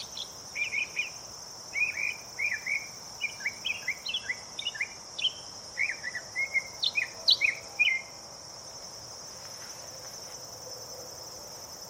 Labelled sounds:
Northern Mockingbird (Mimus polyglottos)
- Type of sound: song